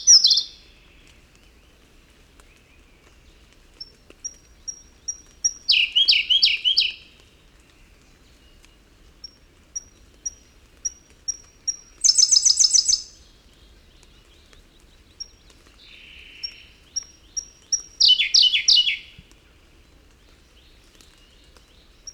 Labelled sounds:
Siberian Blue Robin (Larvivora cyane)
- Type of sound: song